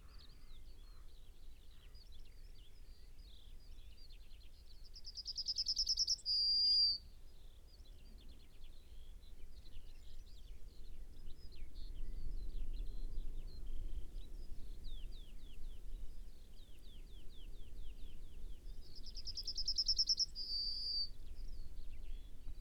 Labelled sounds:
Yellowhammer (Emberiza citrinella)
- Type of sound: song